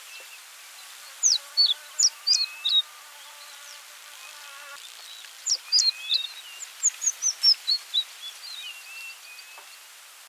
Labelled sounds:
Short-winged Cisticola (Cisticola brachypterus)
- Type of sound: song